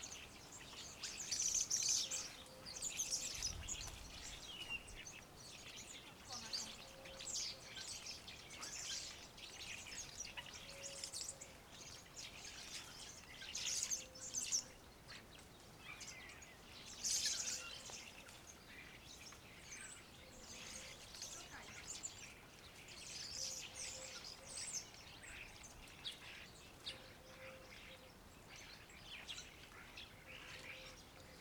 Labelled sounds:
Common Starling (Sturnus vulgaris)
- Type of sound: call